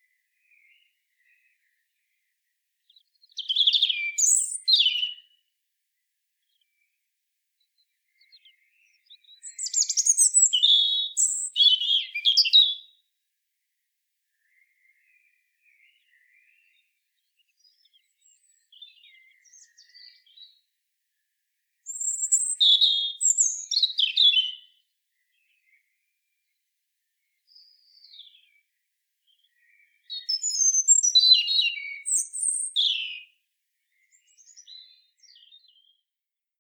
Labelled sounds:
European Robin (Erithacus rubecula)
- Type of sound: song